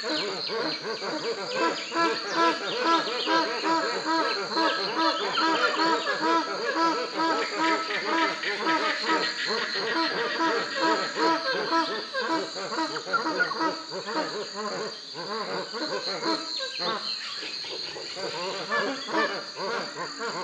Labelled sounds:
Magpie Goose (Anseranas semipalmata)
- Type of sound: call